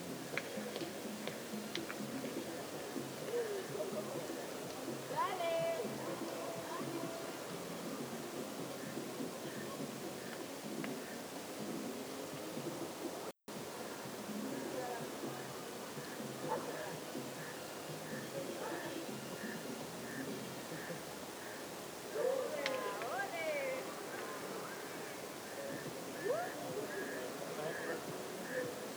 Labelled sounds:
Mallard (Anas platyrhynchos)
- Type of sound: nocturnal flight call